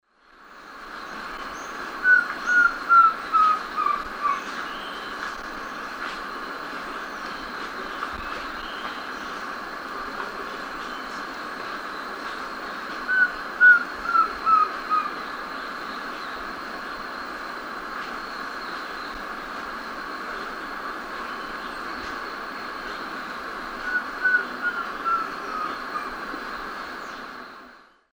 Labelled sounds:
White-streaked Antvireo (Dysithamnus leucostictus)
- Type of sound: song
- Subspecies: leucostictus
- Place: Napo: km 11.6 Narupa-Loreto road, Ecuador
- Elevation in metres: 1350